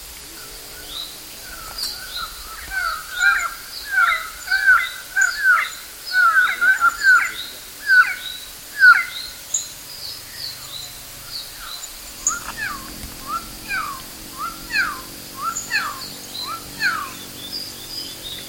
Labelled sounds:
Helmeted Friarbird (Philemon buceroides)
- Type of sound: call, song
- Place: Apui, Alor, Indonesia
- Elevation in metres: 1100
- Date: 2014-10-10 17:00